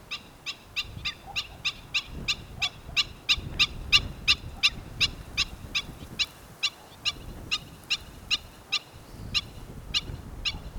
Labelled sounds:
Black-winged Stilt (Himantopus himantopus)